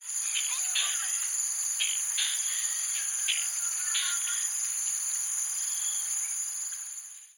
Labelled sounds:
Slaty-breasted Rail (Lewinia striata)
- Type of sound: call
- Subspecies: gularis
- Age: adult
- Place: Bukit Gombak Park Community Garden (near Singapore), Singapore
- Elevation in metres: 40
- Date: 2023-10-22 18:30